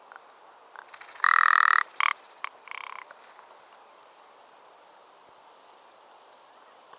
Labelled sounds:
Rock Ptarmigan (Lagopus muta)
- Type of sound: flight call
- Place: Western Region, Iceland
- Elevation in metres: 20
- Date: 2018-07-14 05:00